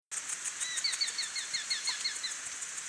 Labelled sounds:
Rufous-thighed Hawk (Accipiter erythronemius)
- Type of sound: call
- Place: Eldorado, Misiones, Argentina
- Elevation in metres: 173
- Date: 2007-01-11 08:00
- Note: Female by the nest